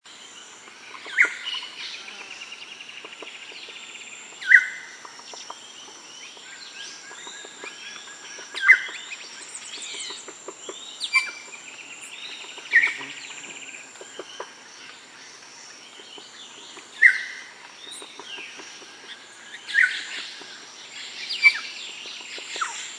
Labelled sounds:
Band-tailed Oropendola (Cacicus latirostris)
- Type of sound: call
- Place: Reserva Extrativista Alto Juruá. Pedra Pintada, Brazil
- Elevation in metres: 230
- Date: 1999-09-18 8:00